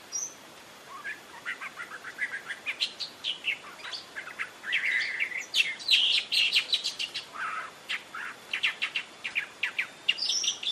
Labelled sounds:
Long-tailed Mockingbird (Mimus longicaudatus)